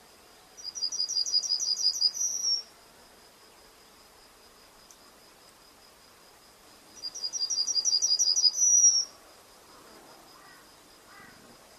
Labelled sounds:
Yellowhammer (Emberiza citrinella)
- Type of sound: song